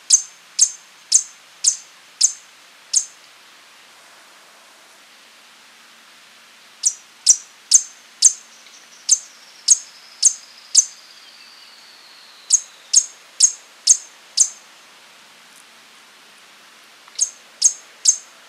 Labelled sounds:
Sparkling Violetear (Colibri coruscans)
- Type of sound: song